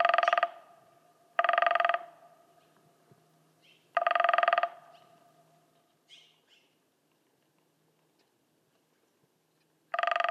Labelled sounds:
Arizona Woodpecker (Leuconotopicus arizonae)
- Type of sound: drumming